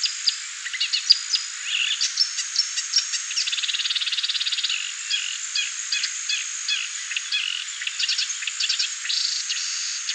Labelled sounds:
Marsh Warbler (Acrocephalus palustris)